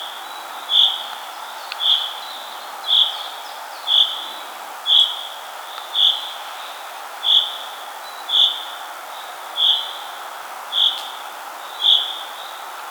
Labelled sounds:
Common Chaffinch (Fringilla coelebs)
- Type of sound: call
- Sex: male
- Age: adult
- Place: Kstovo, Kstovsky District, Nizhegorodskaya oblast', Russian Federation
- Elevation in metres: 100
- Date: 2020-05-11 15:53